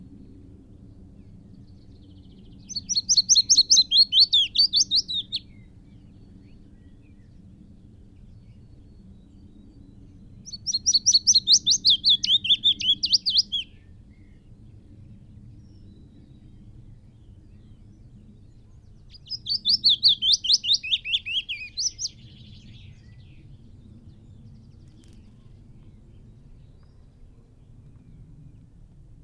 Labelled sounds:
Willow Warbler (Phylloscopus trochilus)
- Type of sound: song
- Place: Ryedale District (near Helperthorpe), North Yorkshire, England, United Kingdom
- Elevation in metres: 90
- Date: 2016-04-28 08:01